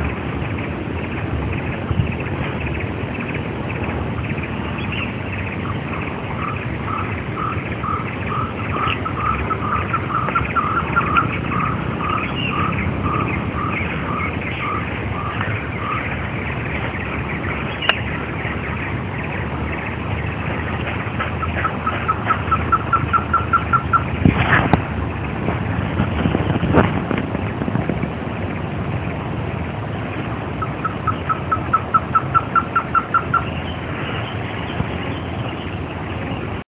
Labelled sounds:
Orange-breasted Trogon (Harpactes oreskios)
- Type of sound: call